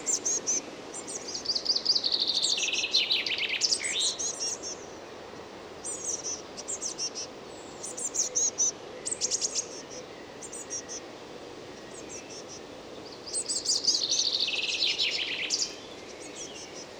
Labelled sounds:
Common Chaffinch (Fringilla coelebs)
- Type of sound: song